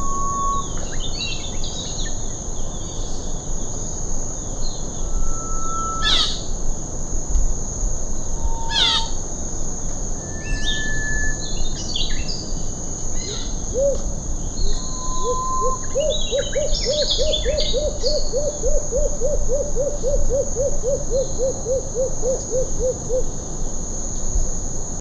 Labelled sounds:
Palau Bush Warbler (Horornis annae)
- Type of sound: song